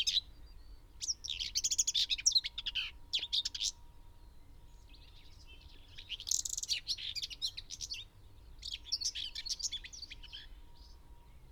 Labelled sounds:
Common Whitethroat (Curruca communis)